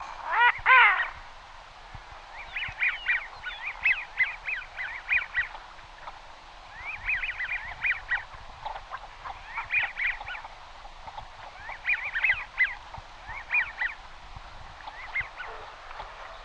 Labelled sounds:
Northern Shoveler (Spatula clypeata)
- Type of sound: call
- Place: Wilcox lake area, AZ, United States
- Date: 2007-02-18 15:45
- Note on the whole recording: ID certainty 100%. (Archiv. tape 500 side A track 372 seq. A)